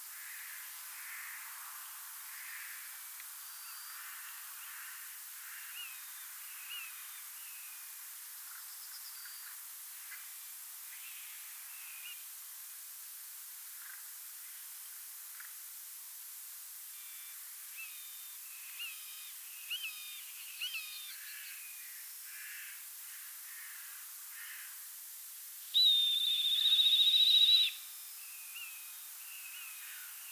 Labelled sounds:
Black Kite (Milvus migrans)